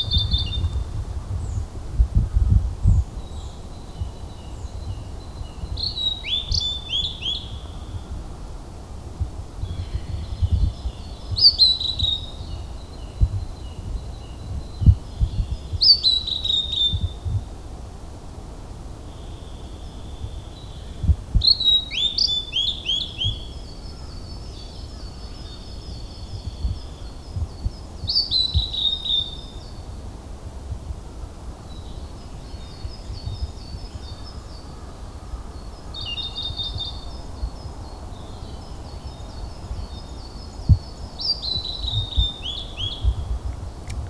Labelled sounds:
Blue-and-white Flycatcher (Cyanoptila cyanomelana)
- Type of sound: song